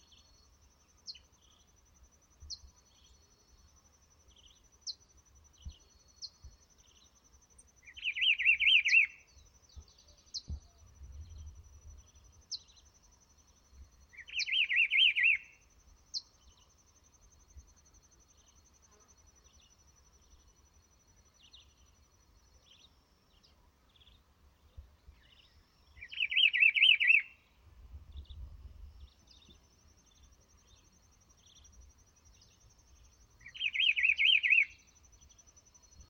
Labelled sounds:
Rufous-browed Peppershrike (Cyclarhis gujanensis)
- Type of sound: song